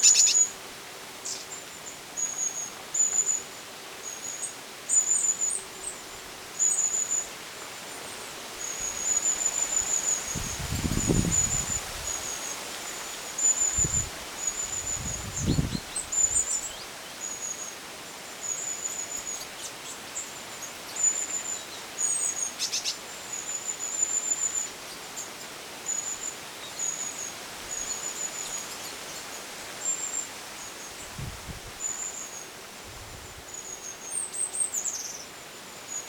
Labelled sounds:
Long-tailed Tit (Aegithalos caudatus)
- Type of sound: call